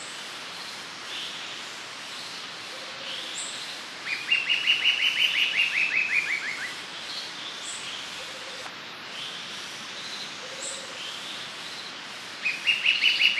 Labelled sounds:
Planalto Woodcreeper (Dendrocolaptes platyrostris)
- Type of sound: song